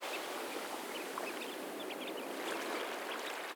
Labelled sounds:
Sanderling (Calidris alba)
- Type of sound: call
- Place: Nordfriesland (near List), Schleswig-Holstein, Germany
- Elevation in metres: 0
- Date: 2021-10-09 18:00